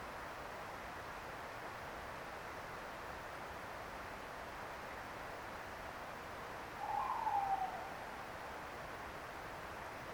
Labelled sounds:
Tawny Owl (Strix aluco)
- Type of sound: song
- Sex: male
- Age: adult
- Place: Borinka, Malacky, Bratislavský kraj, Slovakia
- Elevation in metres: 300
- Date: 2017-03-29 20:00
- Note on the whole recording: beech forest, Nature reserve Strmina